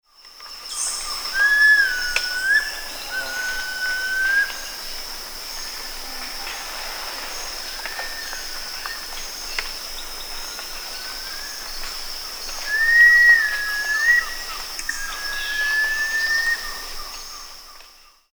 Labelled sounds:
Eastern Striolated Puffbird (Nystalus striolatus)
- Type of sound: canto
- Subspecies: striolatus
- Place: Tabajara - Trilha aberta - ME do Machado, Brazil
- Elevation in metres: 90
- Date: 2018-07-05 08:30